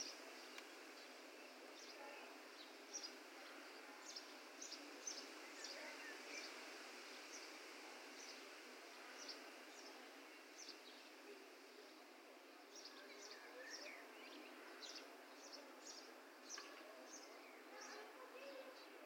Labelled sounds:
House Sparrow (Passer domesticus)